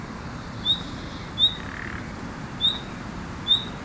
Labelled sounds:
Common Nightingale (Luscinia megarhynchos)
- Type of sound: call
- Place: Berlin, Berlin, Germany
- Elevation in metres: 40
- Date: 2018-06-08 08:49